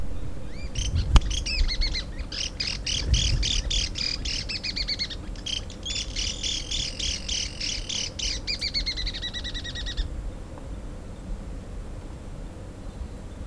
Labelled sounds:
Ash-breasted Tit-Tyrant (Anairetes alpinus)
- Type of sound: song
- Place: Keara, La Paz, BO, Bolivia
- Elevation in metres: 4100
- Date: 2006-09-30
- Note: Habitat: Polylepis. Weather: Cold, overcast. Perch height: 2m. Distance to observer: 8m. Id-ed by: Voice+Sight. Sex of main vocalizer: M. Number vocalizing: 2